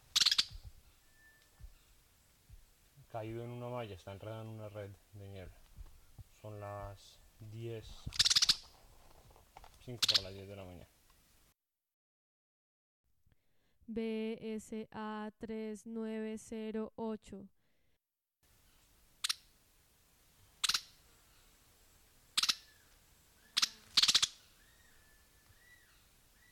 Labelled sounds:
White-chinned Woodcreeper (Dendrocincla merula)